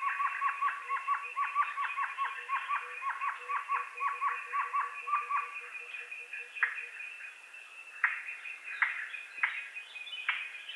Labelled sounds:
Western Nicator (Nicator chloris)
- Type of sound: song